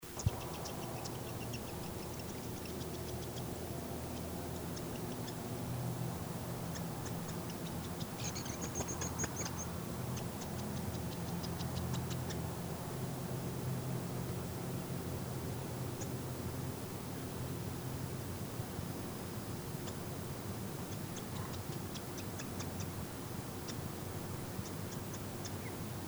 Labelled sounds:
Rusty-crowned Tit-Spinetail (Leptasthenura pileata)
- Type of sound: call
- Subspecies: cajabambae
- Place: Pasco: near Pariamarca, Peru
- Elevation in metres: 3800
- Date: 1987-02-07
- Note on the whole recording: Ref. tape 1A 126-135, 194